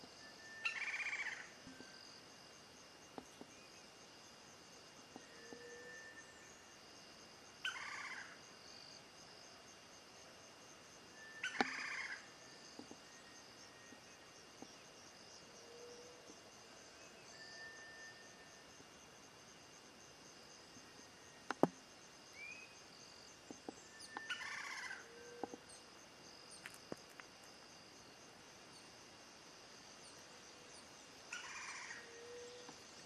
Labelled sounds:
Lineated Woodpecker (Dryocopus lineatus)
- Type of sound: song
- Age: adult
- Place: Trilha Mata da Lagoa - Carajás, Parauapebas-PA, Pará, Brazil
- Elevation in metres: 700
- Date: 2023-09-11 9:29
- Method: in the hand